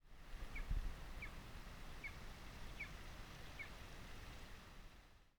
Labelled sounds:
Golden Eagle (Aquila chrysaetos)
- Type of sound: call
- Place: Highland Council, Scotland, United Kingdom
- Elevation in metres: 20
- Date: 2022-01-14 09:44